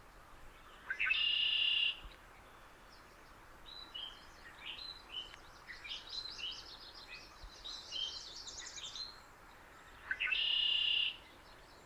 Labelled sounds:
Red-winged Blackbird (Agelaius phoeniceus)
- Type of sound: song
- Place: French Basin Trail, Canada
- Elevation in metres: 0
- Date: 2016-06-12 03:30